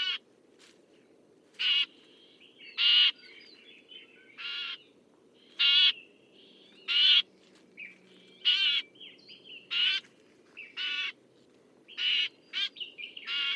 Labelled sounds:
Chinese Grassbird (Graminicola striatus)